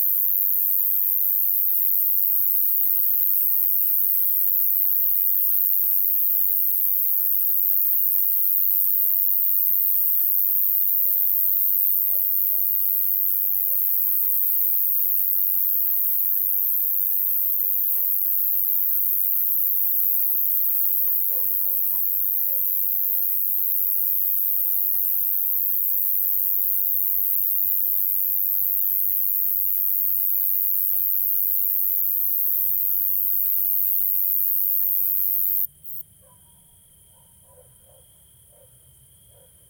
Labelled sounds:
Large Conehead (Ruspolia nitidula)
- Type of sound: calling song
- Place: Veneto, Isola Vicentina, Torreselle (VI), Italy
- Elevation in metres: 300
- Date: 1998-07-28